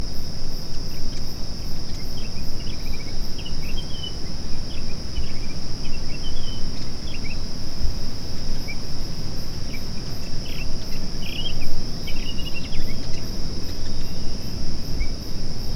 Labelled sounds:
Norfolk Gerygone (Gerygone modesta)
- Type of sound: song
- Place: Norfolk Island National Park, Australia
- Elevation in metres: 160
- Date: 2016-02-26 11:30
- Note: Appears to be warming up. Quite windy